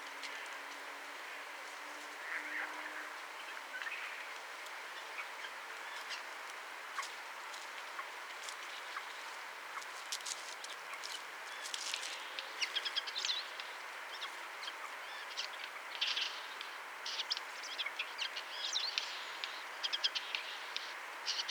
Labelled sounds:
Eurasian Jay (Garrulus glandarius)